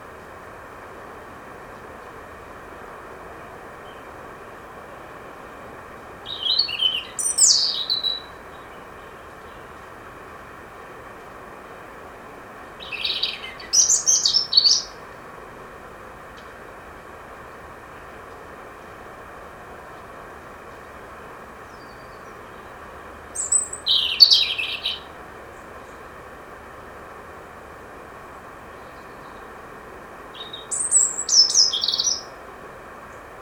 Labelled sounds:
European Robin (Erithacus rubecula)